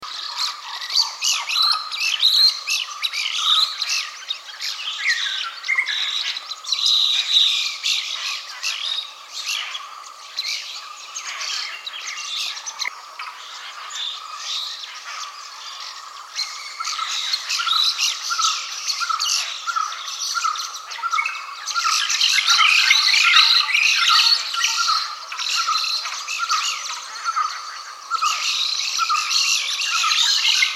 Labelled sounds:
Rufous Babbler (Argya subrufa)
- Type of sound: call
- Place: Thattekad Bird Sanctuary nr Periyar River, Ernakulam, Kerala, India
- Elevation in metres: 60
- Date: 2016-02-02 08:44